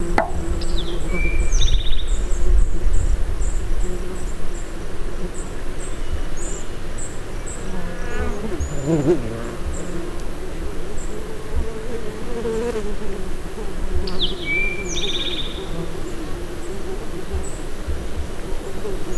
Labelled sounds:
Eastern Towhee (Pipilo erythrophthalmus)
- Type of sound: call, song
- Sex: male
- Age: adult
- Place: Seney Township (near Seney), Schoolcraft County, Michigan, United States
- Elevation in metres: 220
- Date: 2022-07-18 15:00
- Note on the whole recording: Unmodified recording made from path that goes along top of diversion ditch. There was water in the canal. Vegetation mostly scrubby herbaceous weeds about two feet tall, interspersed with some small shrubs. On the other side of the ditch, back about 100 yards was a mixed forest. Both male and female Eastern Towhees seen, male singing. At one point the female flew and this was the first time I saw her; I mistook her momentarily for the male, but he remained in the same position singing his "Drink your tea" song. At 1:50 he gave a single call. Many Cedar Waxwing songs and calls also on this recording, but at higher pitch than the towhee songs and call. Very hot dry day; temperature above 90 degrees F